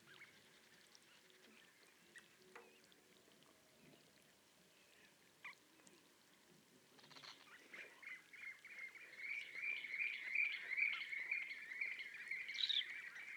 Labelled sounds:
Common Ringed Plover (Charadrius hiaticula)